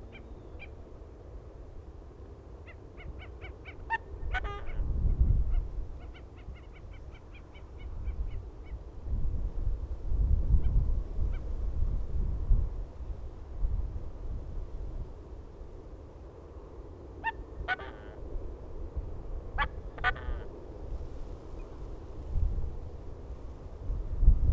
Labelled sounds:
Coscoroba Swan (Coscoroba coscoroba)
- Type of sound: call